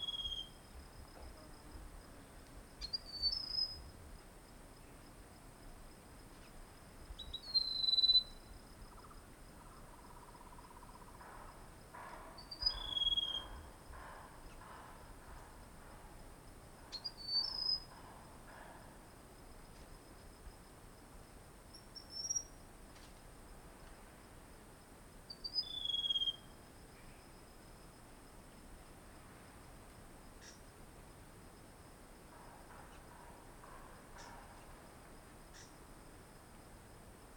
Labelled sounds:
Mountain Tailorbird (Phyllergates cucullatus)